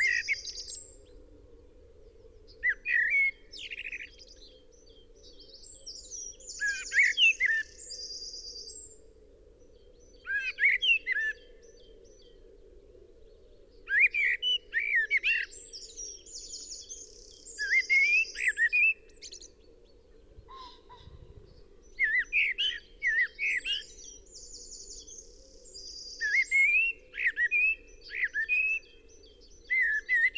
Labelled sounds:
Common Blackbird (Turdus merula)
- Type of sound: song